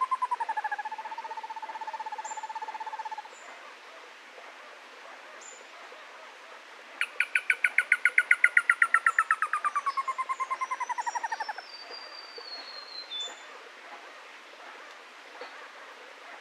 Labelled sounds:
Slaty Bristlefront (Merulaxis ater)
- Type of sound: song